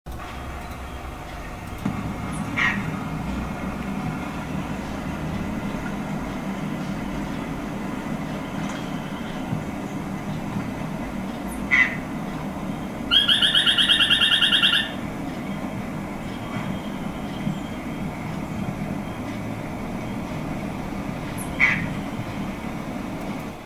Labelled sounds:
Golden-winged Manakin (Masius chrysopterus)
- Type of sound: song
- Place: Reserva Natural Mesenia - Paramillo, Colombia
- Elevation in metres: 2100
- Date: 2012-02-18 08:26